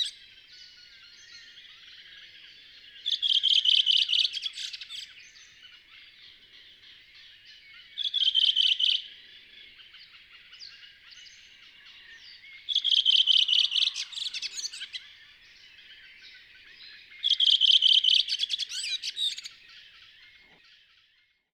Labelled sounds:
Redwing (Turdus iliacus)
- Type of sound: song